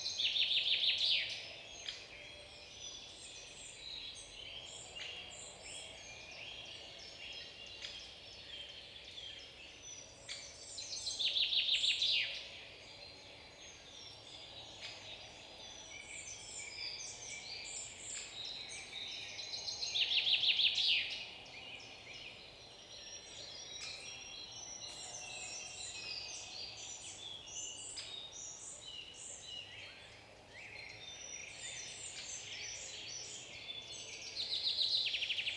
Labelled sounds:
Common Chaffinch (Fringilla coelebs)
- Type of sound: song